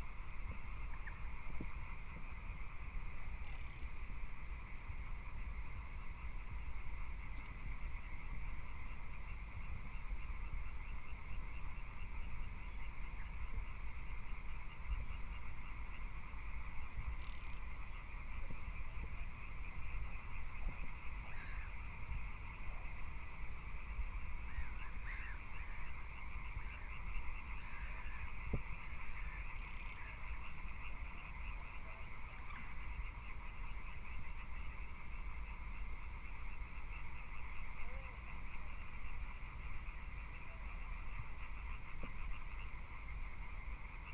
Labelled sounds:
Baillon's Crake (Zapornia pusilla)
- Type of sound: song